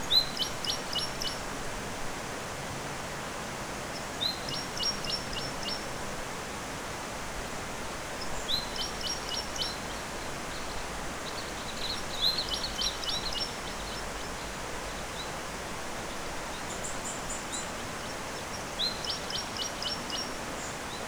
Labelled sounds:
Red Crossbill (Loxia curvirostra)
- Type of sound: song
- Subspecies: curvirostra
- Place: Partizánska Ľupča, Liptovský Mikuláš District, Žilina Region, Slovakia
- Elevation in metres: 1000
- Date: 2013-07-30 08:45
- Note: Not modified. No exact coordinates. Montane spruce forest near Magurka